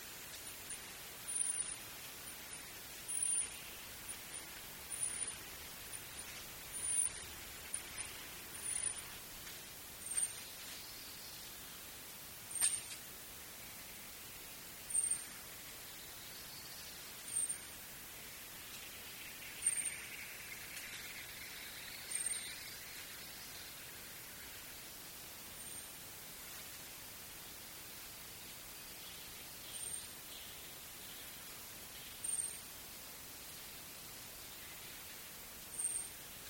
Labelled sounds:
Bornean Stubtail (Urosphena whiteheadi)